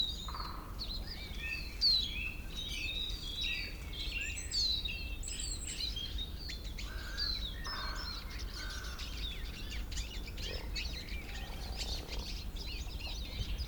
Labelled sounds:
Eurasian Siskin (Spinus spinus)
- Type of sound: call, song
- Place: Plan d'eau de Saint Clement (near Le Mayet-de-Montagne), Allier, Auvergne-Rhône-Alpes, France
- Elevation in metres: 480
- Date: 2023-03-05 07:00
- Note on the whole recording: Chant en bande au bord du plan d'eau de St Clément